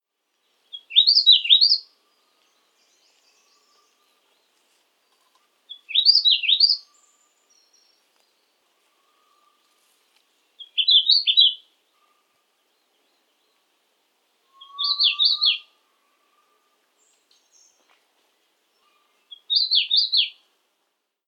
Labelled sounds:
Whistler's Warbler (Phylloscopus whistleri)
- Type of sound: call
- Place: Pelling, West Sikkim, Sikkim, India
- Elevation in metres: 1300
- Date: 2022-04-25 09:00